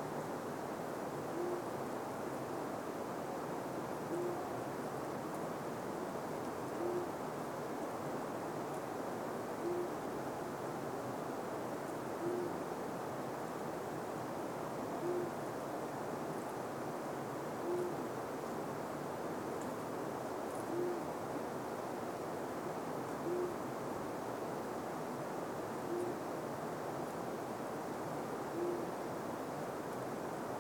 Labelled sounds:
Long-eared Owl (Asio otus)
- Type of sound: song